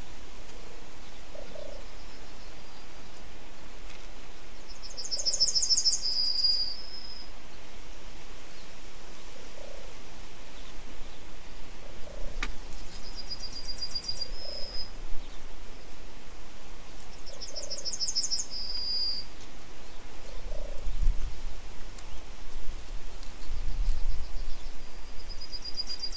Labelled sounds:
Yellowhammer (Emberiza citrinella)
- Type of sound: song